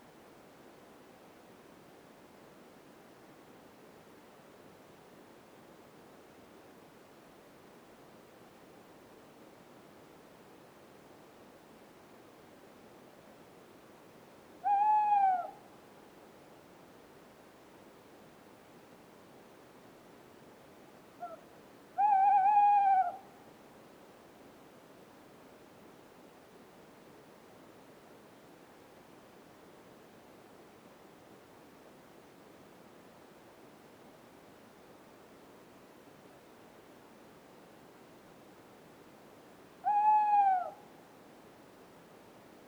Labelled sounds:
Tawny Owl (Strix aluco)
- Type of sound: song